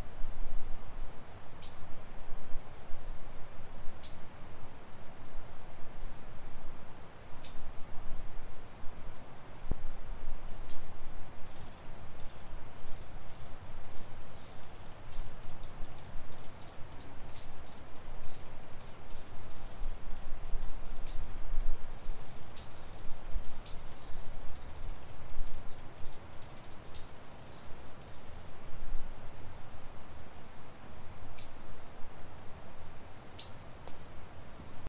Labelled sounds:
Northern Waterthrush (Parkesia noveboracensis)
- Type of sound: call